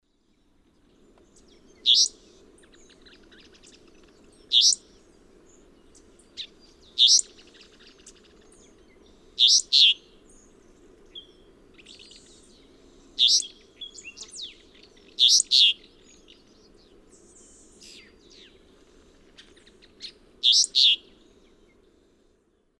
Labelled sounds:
Parrot-billed Seedeater (Sporophila peruviana)
- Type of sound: song
- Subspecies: devronis
- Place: Guayas: "Ecuasal", near Salinas, Santa Elena Peninsula, Ecuador
- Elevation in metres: 10